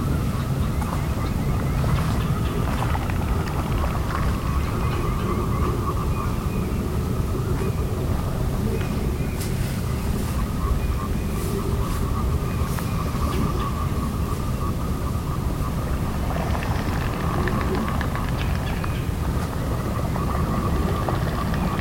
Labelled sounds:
Common Merganser (Mergus merganser)
- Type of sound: call